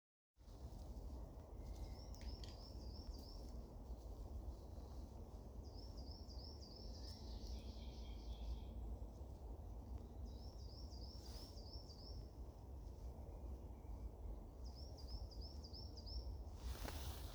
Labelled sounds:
Coal Tit (Periparus ater)
- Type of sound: song
- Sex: male
- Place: Forest, Poland
- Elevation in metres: 143
- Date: 2022-04-14 08:00
- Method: in the hand
- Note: It was morning, and lots of birds were singing